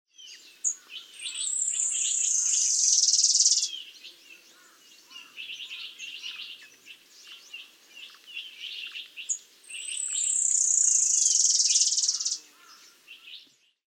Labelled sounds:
Buff-barred Warbler (Phylloscopus pulcher)